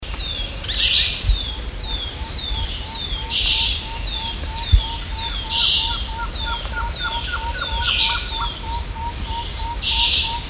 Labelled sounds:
Spotted Bamboowren (Psilorhamphus guttatus)
- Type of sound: song
- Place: Ubatuba, SP. Folha Seca, Brazil
- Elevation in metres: 10
- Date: 1997-09-13 07:30
- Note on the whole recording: in gleichenia ferns near humid forest - no bamboo anywhere near